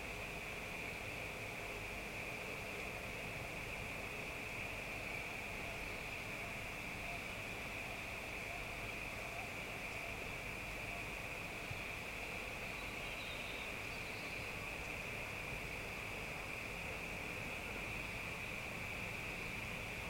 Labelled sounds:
Northern Boobook (Ninox japonica)
- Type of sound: song